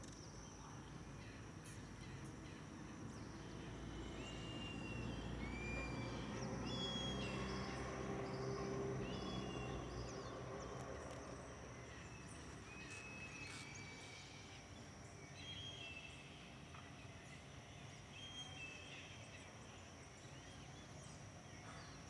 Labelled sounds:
Yellow-headed Caracara (Milvago chimachima)
- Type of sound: song
- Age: adult
- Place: Pereira, Pereira, Risaralda, Colombia
- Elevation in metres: 1400
- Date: 2020-06-17 12:03